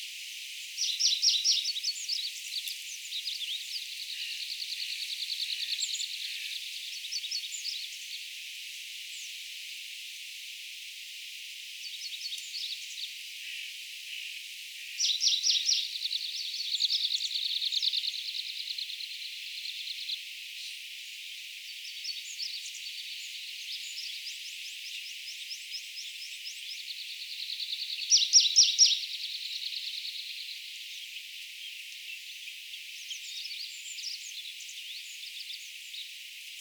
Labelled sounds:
Dusky Warbler (Phylloscopus fuscatus)
- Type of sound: song
- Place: Baikal Ringing Station, Tankhoy, Irkutsk, Russian Federation
- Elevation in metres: 440
- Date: 2018-06-06 06:44
- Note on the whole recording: Volume increase and aggressive high pass using Audacity